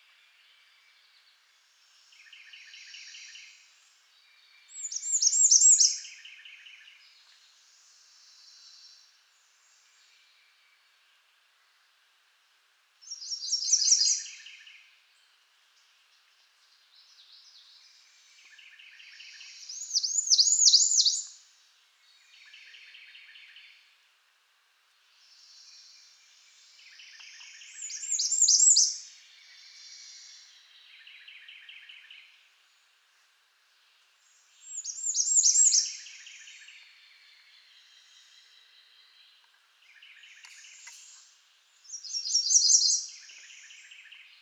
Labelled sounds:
American Redstart (Setophaga ruticilla)
- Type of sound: song